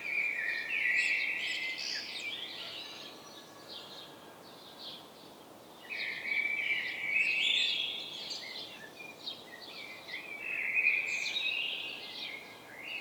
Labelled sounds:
Common Blackbird (Turdus merula)
- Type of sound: song